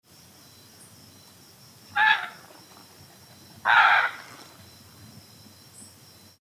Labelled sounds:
Red-throated Caracara (Ibycter americanus)
- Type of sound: flight call
- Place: RNA Arrierito Antioqueño, Anorí, Antioquia, Colombia
- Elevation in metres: 1200
- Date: 2017-01-22 16:23
- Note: Habitat: roadside, secondary forest